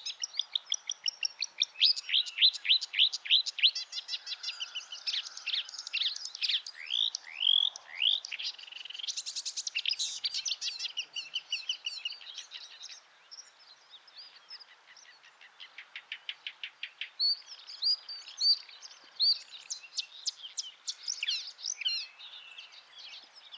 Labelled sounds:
Marsh Warbler (Acrocephalus palustris)
- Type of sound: song